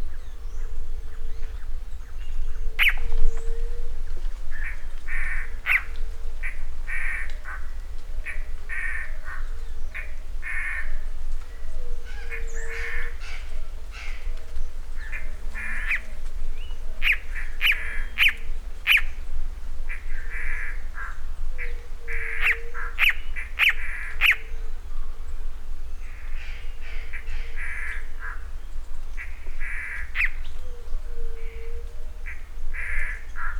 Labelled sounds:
Mato Grosso Antbird (Cercomacra melanaria)
- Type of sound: song